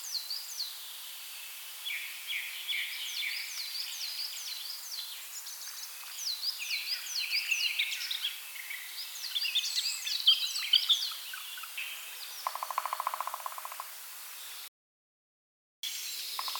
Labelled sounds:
Black Woodpecker (Dryocopus martius)